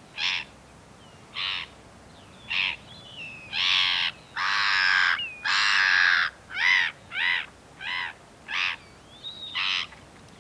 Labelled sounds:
Black-headed Gull (Chroicocephalus ridibundus)
- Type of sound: call